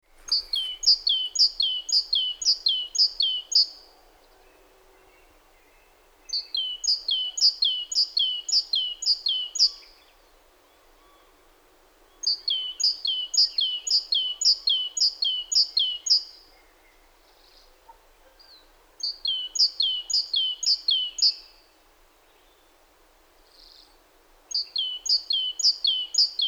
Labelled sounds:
Great Tit (Parus major)
- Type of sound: song
- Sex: male
- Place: Gmina Lipowiec Kościelny (near Cegielnia Lewicka), mławski, mazowieckie, Poland
- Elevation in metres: 150
- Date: 2017-03-22 10:30